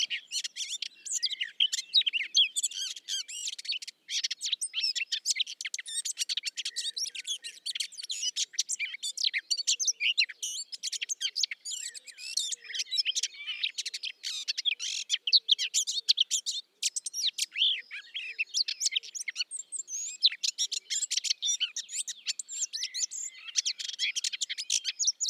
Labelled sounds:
Eurasian Blackcap (Sylvia atricapilla)
- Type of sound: song, subsong
- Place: Oberrotweil, Kaiserstuhl, Freiburg, Baden-Württemberg, Germany
- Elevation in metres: 240
- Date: 2018-04-15 07:48